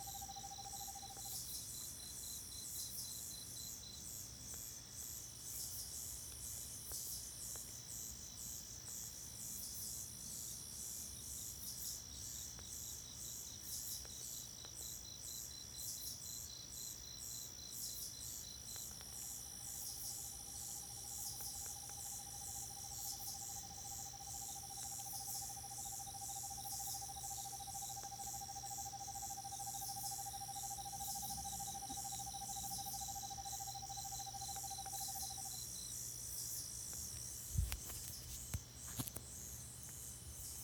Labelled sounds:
Black-capped Screech Owl (Megascops atricapilla)
- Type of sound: song
- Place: Santo André, Santo André, São Paulo, Brazil
- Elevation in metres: 900
- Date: 2019-01-26 22:00